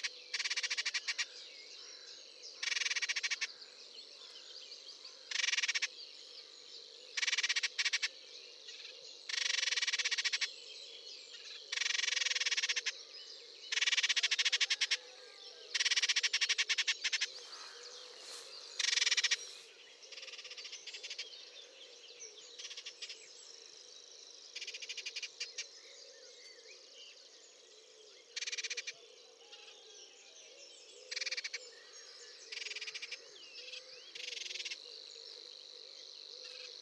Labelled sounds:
Melodious Warbler (Hippolais polyglotta)